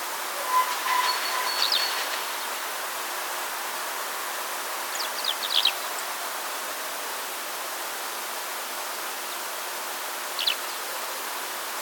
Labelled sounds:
Eurasian Skylark (Alauda arvensis)
- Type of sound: nocturnal flight call